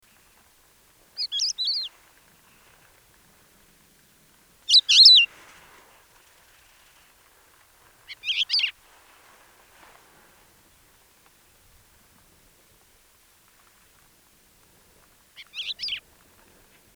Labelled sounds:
Thekla's Lark (Galerida theklae)
- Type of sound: song
- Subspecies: huei
- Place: Sanetti Plateau, Ethiopia
- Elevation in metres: 4000
- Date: 2014-12-31 08:00
- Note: natural vocalization; simple songs during a flight display over rocky grasslands with some brush, just above treeline